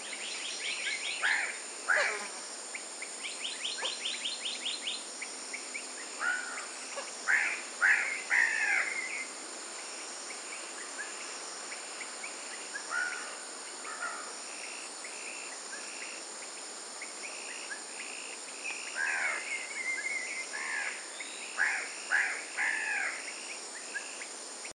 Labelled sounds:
Small Crow (Corvus samarensis)
- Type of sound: call